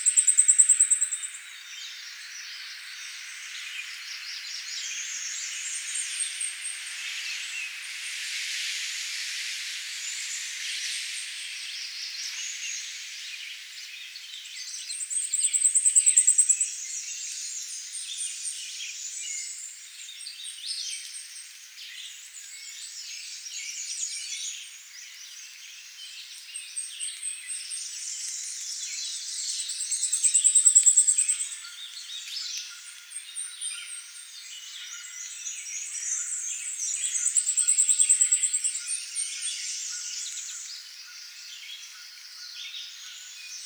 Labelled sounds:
Blackpoll Warbler (Setophaga striata)
- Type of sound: song